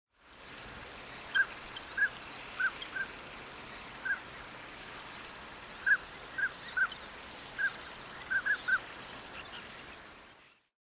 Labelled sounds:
Northern Pintail (Anas acuta)
- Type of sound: call
- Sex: male
- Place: Sandia Wetlands, Balmorhea, Reeves County, Texas, United States
- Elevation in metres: 950
- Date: 2018-02-17 11:02